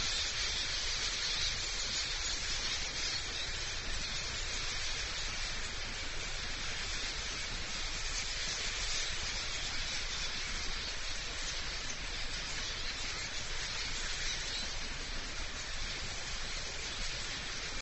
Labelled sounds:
Brambling (Fringilla montifringilla)
- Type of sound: call